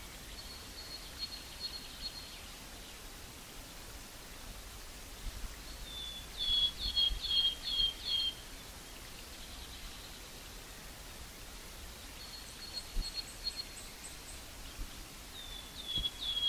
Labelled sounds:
Wood Warbler (Phylloscopus sibilatrix)